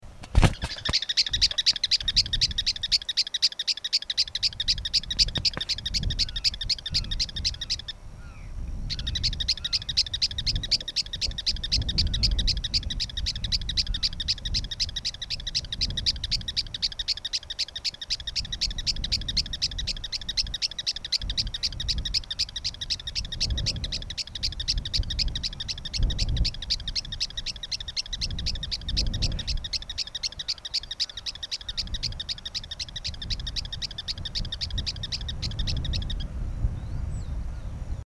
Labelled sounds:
Campo Miner (Geositta poeciloptera)
- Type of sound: song
- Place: Barbacena, Minas Gerais, Brazil
- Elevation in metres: 1100
- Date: 2013-11-13 07:46